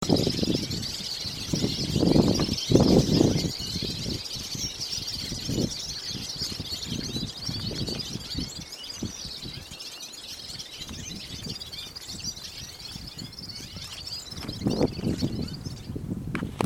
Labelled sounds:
Red-fronted Serin (Serinus pusillus)
- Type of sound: call, subsong
- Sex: female, male
- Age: adult
- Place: Tehran, Tehran, Tehran Province, Iran
- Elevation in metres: 15
- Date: 2022-03-28 10:00
- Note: There were about 20 to 30 of them looking for seeds in the bushes